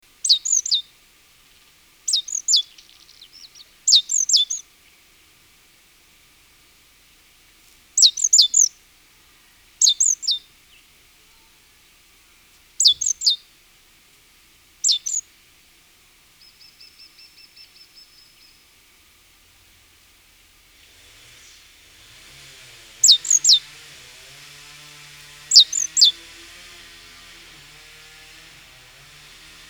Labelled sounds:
Great Tit (Parus major)
- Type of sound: call, song
- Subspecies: major
- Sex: male
- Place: Krynica Morska (near Nowa Karczma), Nowy Dwór Gdański County, Pomeranian Voivodeship, Poland
- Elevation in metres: 10
- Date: 2013-09-10 10:01
- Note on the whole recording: Local dialect, same bird as: XC150231 and XC150232